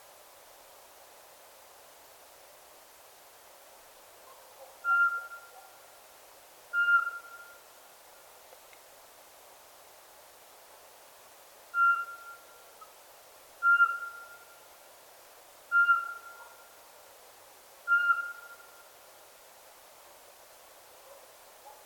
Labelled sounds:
Eurasian Pygmy Owl (Glaucidium passerinum)
- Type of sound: song